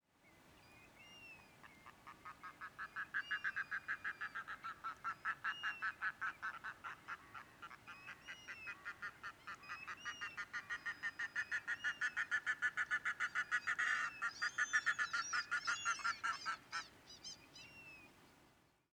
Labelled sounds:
Red-throated Loon (Gavia stellata)
- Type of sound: flight call
- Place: Kvaløyvågen, Tromsø, Troms og Finnmark, Norway
- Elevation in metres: 10
- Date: 2023-05-13 04:00